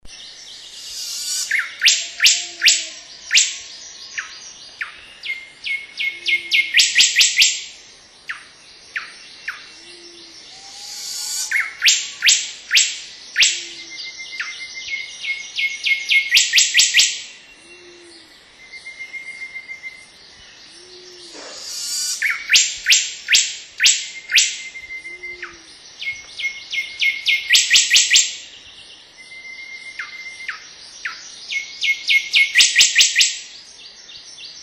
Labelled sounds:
Regent Whistler (Pachycephala schlegelii)
- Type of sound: song
- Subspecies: schlegelii
- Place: Arfak Mountain Trek, near Mokwan Village, Irian Jaya Barat, Papua, Indonesia
- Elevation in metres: 1900
- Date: 2008-08-19 06:14